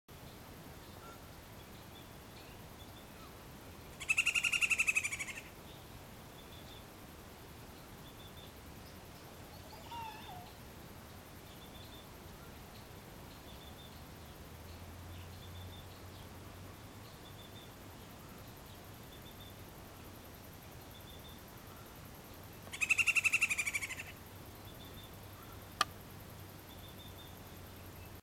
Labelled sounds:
Hook-billed Kite (Chondrohierax uncinatus)
- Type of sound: call
- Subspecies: uncinatus
- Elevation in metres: 260
- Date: 2012-09-28 07:30
- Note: Macho vocalizando con un caracol en el pico